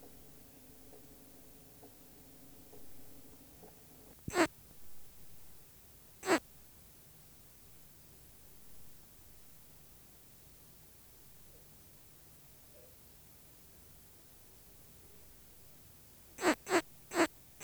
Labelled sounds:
Poecilimon luschani
- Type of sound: calling song
- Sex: male
- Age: adult
- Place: Antalya, 10 km ö Kumluca (ca. 70 km ssw Antalya) (30° 22' E, 36° 23' N), elev. 300 m, coll. K.-G. Heller, location: loc_HEL00011, Turkey
- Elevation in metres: 300
- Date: 2000-06-07
- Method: studio recording
- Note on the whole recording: original filename: POBD0015.wav